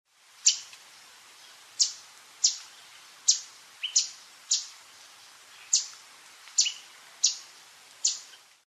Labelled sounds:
American Yellow Warbler (Setophaga aestiva)
- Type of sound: call
- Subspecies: aestiva
- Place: Managua, Nicaragua
- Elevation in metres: 0